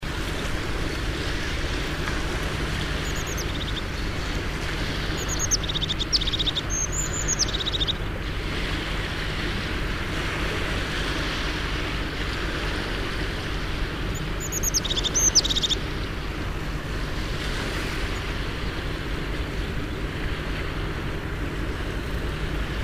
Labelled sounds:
European Crested Tit (Lophophanes cristatus)
- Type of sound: alarm call, song
- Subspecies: cristatus
- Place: Estonia Iisaku Parish, Ida-Viru County, Estonia
- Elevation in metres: 50
- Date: 2010-04-30 9:30